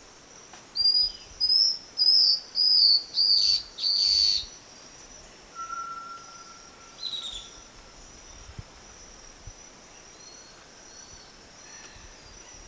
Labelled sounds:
Scaled Antbird (Drymophila squamata)